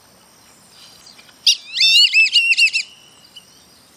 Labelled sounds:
Black-bellied Whistling Duck (Dendrocygna autumnalis)
- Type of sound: flight call, song
- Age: adult
- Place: Setor Samambaia, mata seca, perto da UFG-Agronomia, Goiânia-Goiás, Brazil
- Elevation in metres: 750
- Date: 2020-02-24 6:02